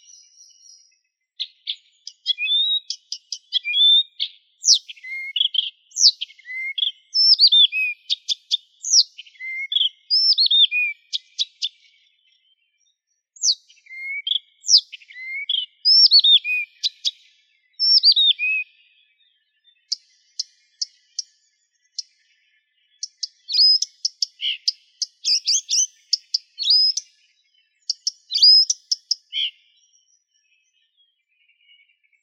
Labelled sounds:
Blyth's Reed Warbler (Acrocephalus dumetorum)
- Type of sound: song